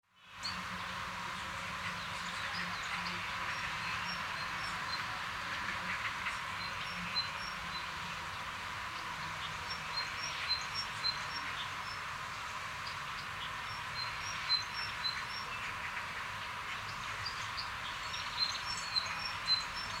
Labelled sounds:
Forest Wagtail (Dendronanthus indicus)
- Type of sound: song
- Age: adult
- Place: Beijing, Beijing, China
- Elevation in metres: 40
- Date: 2022-05-21 08:12